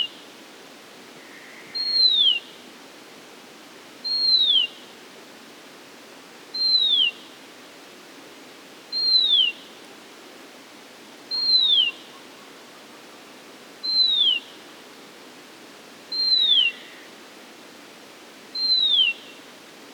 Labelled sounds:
Horsfield's Bronze Cuckoo (Chrysococcyx basalis)
- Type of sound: song